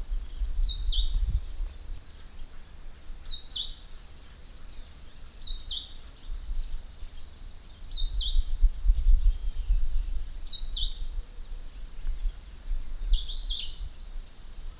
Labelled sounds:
Golden-fronted Greenlet (Pachysylvia aurantiifrons)
- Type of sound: song